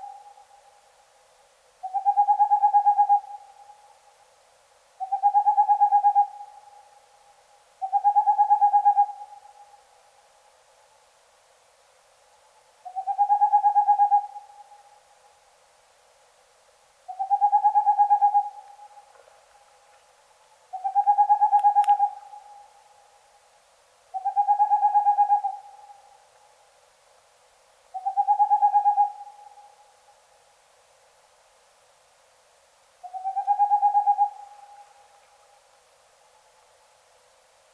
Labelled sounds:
Boreal Owl (Aegolius funereus)
- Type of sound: song